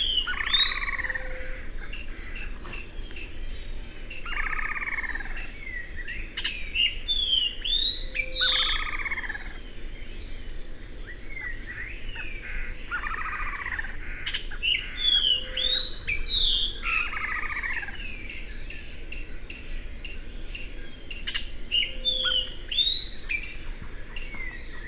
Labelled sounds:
Epaulet Oriole (Icterus cayanensis)
- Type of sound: song